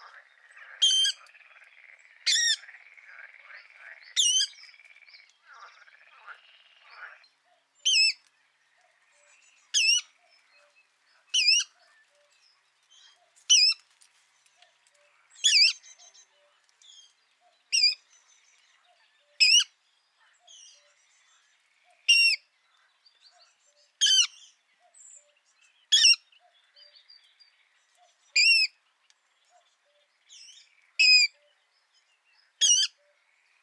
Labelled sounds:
Water Rail (Rallus aquaticus)
- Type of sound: alarm call